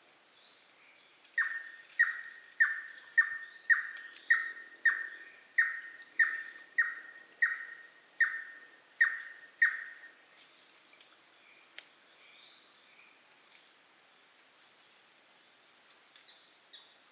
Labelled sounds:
Greater Racket-tailed Drongo (Dicrurus paradiseus)
- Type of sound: call